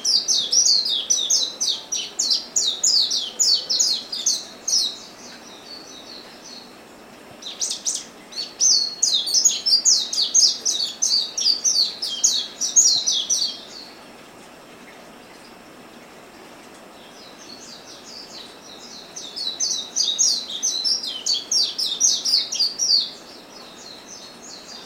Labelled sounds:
Warbling White-eye (Zosterops japonicus)
- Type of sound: song